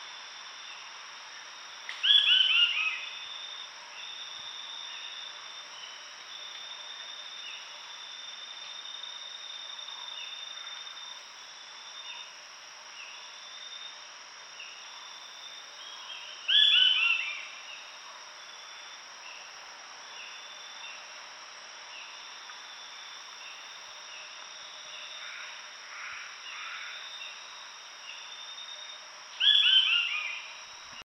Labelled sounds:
Crimson-winged Woodpecker (Picus puniceus)
- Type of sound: song